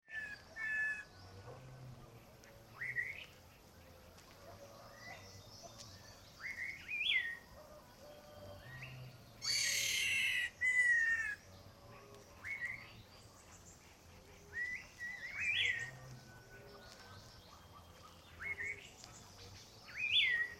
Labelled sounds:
Grey-sided Laughingthrush (Pterorhinus caerulatus)
- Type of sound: alarm call, call, song
- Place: Yuksom, West Sikkim, Sikkim, India
- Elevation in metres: 1600
- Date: 2016-05-12 05:52